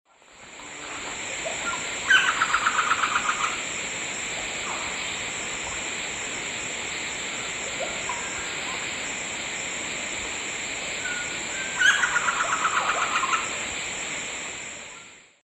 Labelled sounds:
Rufous-headed Woodpecker (Celeus spectabilis)
- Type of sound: call
- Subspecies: spectabilis
- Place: Orellana: Right (s) bank of Río Napo at Pompeya, Ecuador
- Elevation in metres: 240